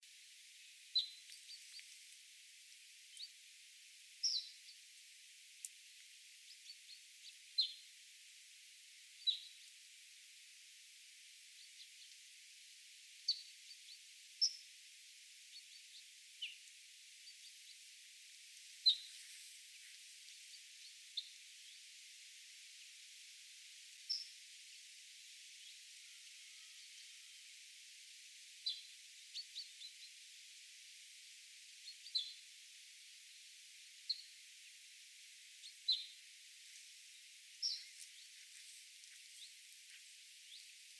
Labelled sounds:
Ortolan Bunting (Emberiza hortulana)
- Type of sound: call
- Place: Simons-Heinzius (near Büllingen), Liège, Wallonie, Belgium
- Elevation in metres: 550
- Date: 2020-08-28 07:30